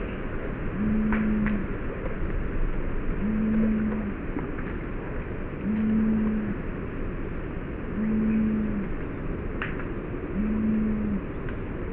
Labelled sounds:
Sombre Pigeon (Cryptophaps poecilorrhoa)
- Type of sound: song
- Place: Gunung Ambang, Sulawesi, Indonesia
- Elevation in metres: 1300
- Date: 2017-08-03 07:30